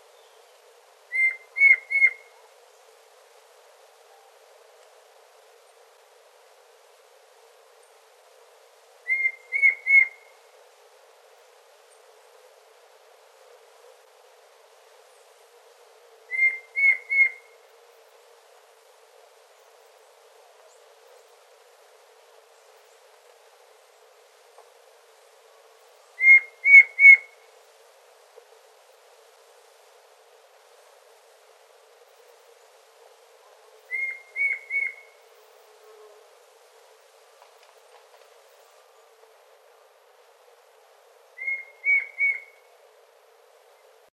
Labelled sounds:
White-bellied Antpitta (Grallaria hypoleuca)